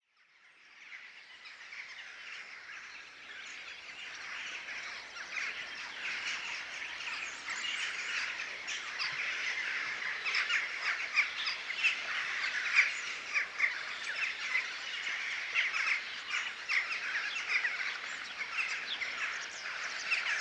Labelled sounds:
Western Jackdaw (Coloeus monedula)
- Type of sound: call
- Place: Montoliu de Lleida, Lleida, Catalunya, Spain
- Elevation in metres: 160
- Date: 2019-12-06 15:30